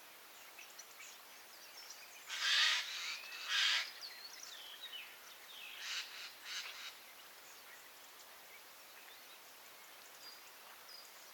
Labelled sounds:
Eurasian Jay (Garrulus glandarius)
- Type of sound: call